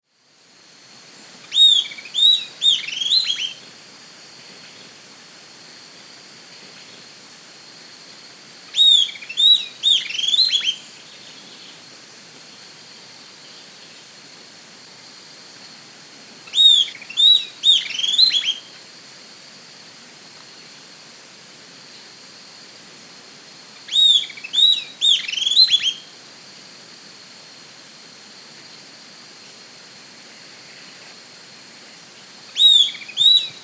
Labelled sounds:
Southern Antpipit (Corythopis delalandi)
- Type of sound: song
- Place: Acambuco, Tartagal, Salta, Argentina
- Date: 2005-03-24